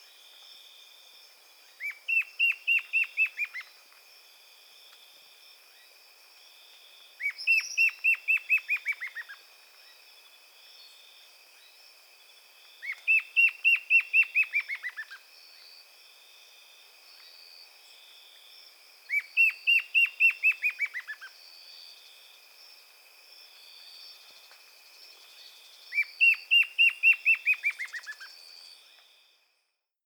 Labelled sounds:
Parker's Antbird (Cercomacroides parkeri)
- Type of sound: song
- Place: RNA Arrierito Anqioqueño, Anorí, Antioquia, Colombia
- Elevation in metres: 1600
- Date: 2020-03-09 17:00